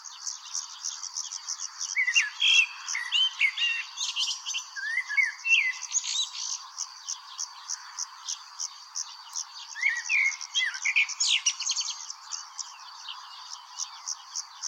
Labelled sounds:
Common Blackbird (Turdus merula)